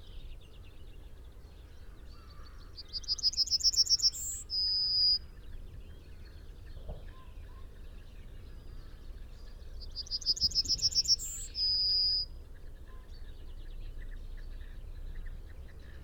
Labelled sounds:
Yellowhammer (Emberiza citrinella)
- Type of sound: song